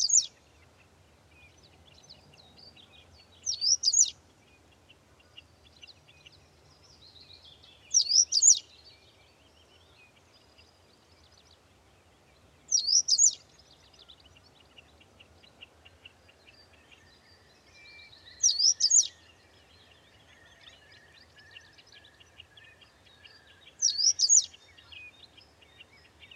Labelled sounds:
Citrine Wagtail (Motacilla citreola)
- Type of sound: song